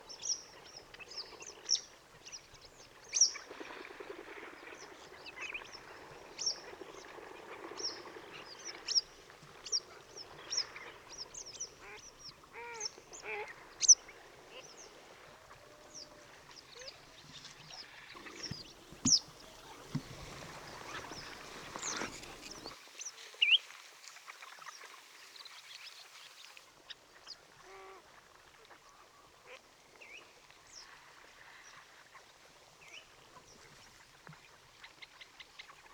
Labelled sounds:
Eastern Yellow Wagtail (Motacilla tschutschensis)
- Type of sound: flight call
- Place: Zereg, Khovd, Mongolia
- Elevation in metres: 1100
- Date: 2022-09-04 08:30